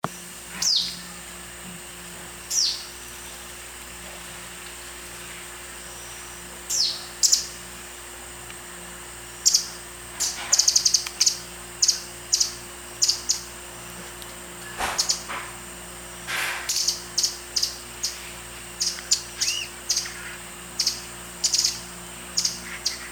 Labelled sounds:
Black-throated Antbird (Myrmophylax atrothorax)
- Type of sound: call
- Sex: female, male
- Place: Cristalino Jungle Lodge-grounds, Alta Floresta, Mato Grosso, Brazil
- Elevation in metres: 240
- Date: 2018-08-16 17:00
- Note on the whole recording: Pair foraging about 20ft away on edge of terra firme. Some noise from a kitchen in the background